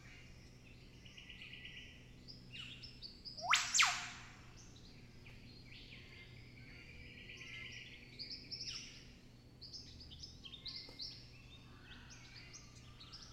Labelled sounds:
Eastern Whipbird (Psophodes olivaceus)